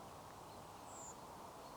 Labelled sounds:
Redwing (Turdus iliacus)
- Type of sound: flight call
- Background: Hawfinch (Coccothraustes coccothraustes)
- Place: Gambaiseuil, Yvelines, Île-de-France, France
- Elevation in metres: 150
- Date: 2018-02-18 08:00